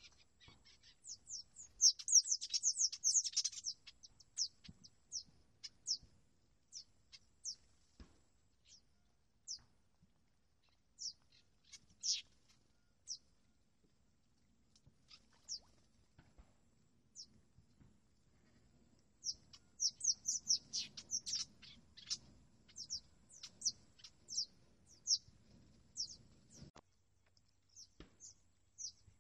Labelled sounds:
Black-headed Weaver (Ploceus melanocephalus)